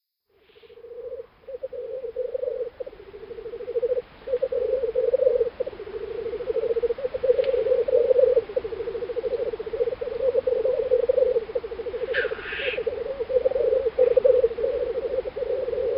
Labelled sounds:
Black Grouse (Lyrurus tetrix)
- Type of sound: display, song
- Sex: male
- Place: Levanger, Nord-Trøndelag, Norway
- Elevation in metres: 280
- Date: 2014-05-01 05:00